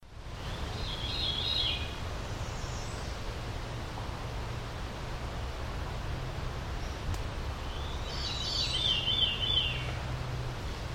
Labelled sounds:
Veery (Catharus fuscescens)
- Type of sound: song
- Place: Châteauguay, Canada
- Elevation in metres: 30
- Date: 2015-06-11 10:00